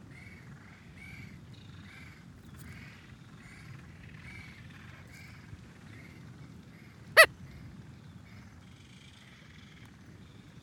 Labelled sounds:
Bridled Tern (Onychoprion anaethetus)
- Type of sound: call